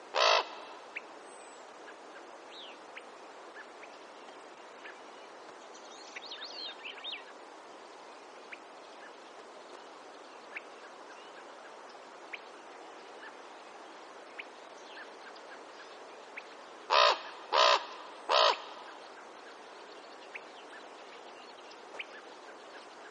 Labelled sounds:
Northern Raven (Corvus corax)
- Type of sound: call